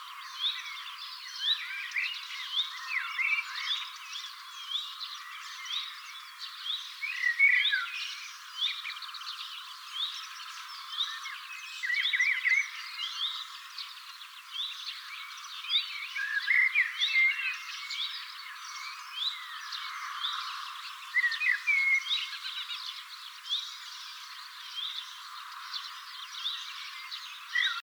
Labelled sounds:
Common Chaffinch (Fringilla coelebs)
- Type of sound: call